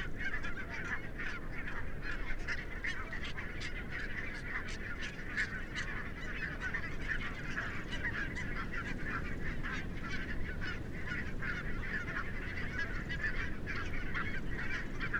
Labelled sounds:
Barnacle Goose (Branta leucopsis)